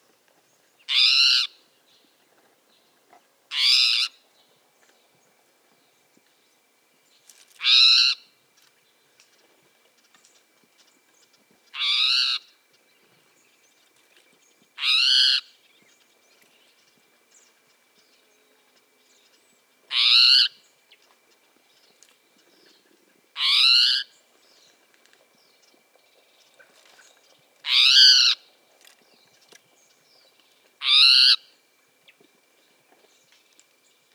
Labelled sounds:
Spotted Towhee (Pipilo maculatus)
- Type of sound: call
- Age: adult
- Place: Silver Creek, Cave Creek Canyon, Cochise County, Arizona, United States
- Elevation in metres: 1500
- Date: 2022-11-02 08:17
- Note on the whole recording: calls from inside shrubbery, changing shrubs with audible wingbeats after 0:44; black-headed, white-spotted bird, potentially local or long-distance